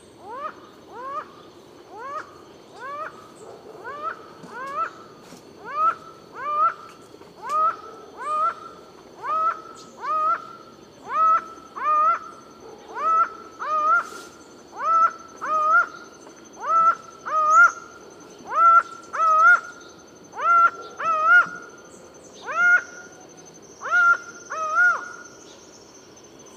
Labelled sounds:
Laughing Falcon (Herpetotheres cachinnans)
- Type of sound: song